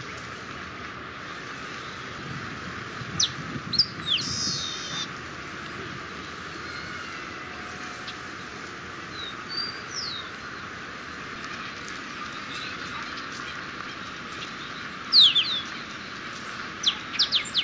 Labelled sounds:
Yellow-winged Blackbird (Agelasticus thilius)
- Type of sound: song